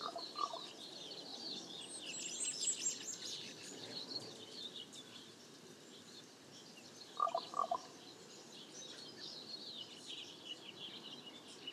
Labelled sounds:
Northern Raven (Corvus corax)
- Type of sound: call